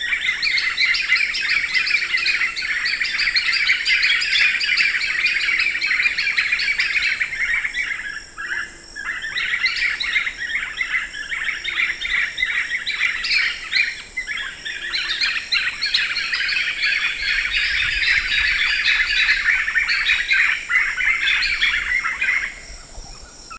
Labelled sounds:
White-fronted Nunbird (Monasa morphoeus)